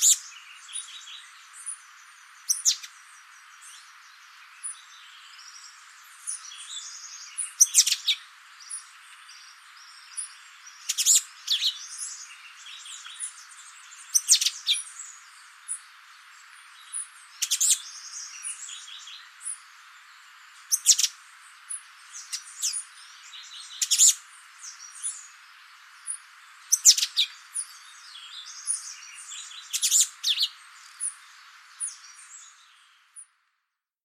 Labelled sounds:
Lemon-rumped Tanager (Ramphocelus icteronotus)
- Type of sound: song